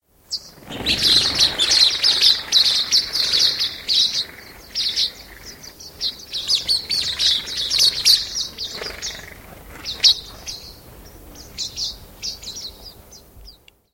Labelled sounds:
Sinai Rosefinch (Carpodacus synoicus)
- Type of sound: call
- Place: Har Hanegev Hadromi, Be'er Sheva, South District, Israel
- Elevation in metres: 420
- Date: 2009-02-28 07:00